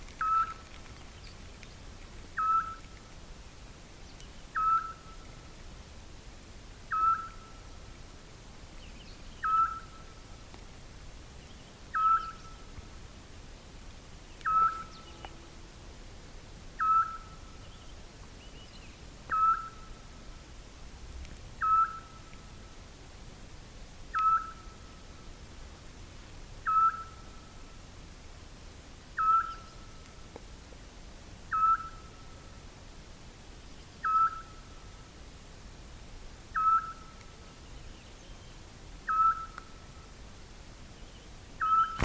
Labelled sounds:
Eurasian Scops Owl (Otus scops)
- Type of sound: song
- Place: Siipyy, Kristiinankaupunki, Finland
- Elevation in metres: 10
- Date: 2018-05-31 01:30
- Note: Distance to bird 5-10m, bird in a dense birch tree, seen in flight away from the tree